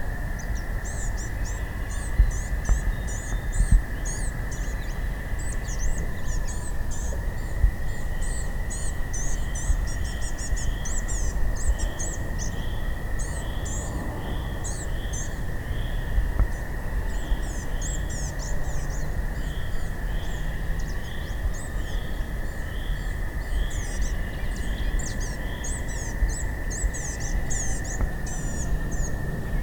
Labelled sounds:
Blue-grey Gnatcatcher (Polioptila caerulea)